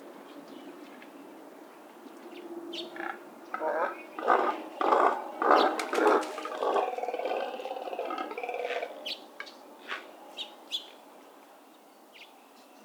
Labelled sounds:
Double-crested Cormorant (Nannopterum auritum)
- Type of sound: call
- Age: adult
- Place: Cassimer Bar, Okanogan County, Washington, United States
- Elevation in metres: 240
- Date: 2021-03-30 16:40
- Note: Bird in nest in a mixed nesting colony of Double-crested Cormorants and Great-blue Herons. In the colony Cormorants had the nests higher up and Heron's the lower nests